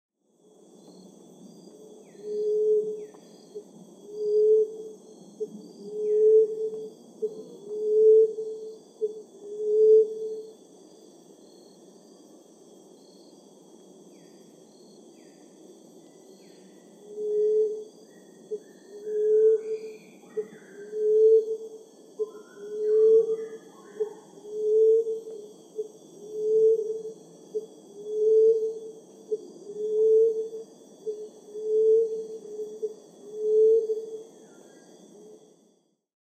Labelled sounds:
Common Emerald Dove (Chalcophaps indica)
- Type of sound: song
- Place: Yong trail. Taman Negara, Pahang, Malaysia
- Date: 2014-06-02 17:00